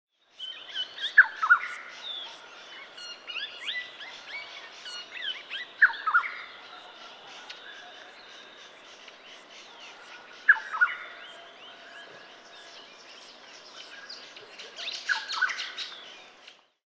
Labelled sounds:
Rusty-cheeked Scimitar Babbler (Erythrogenys erythrogenys)
- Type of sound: song
- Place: Pangot, Uttarakhand, India
- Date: 2019-04-11 18:00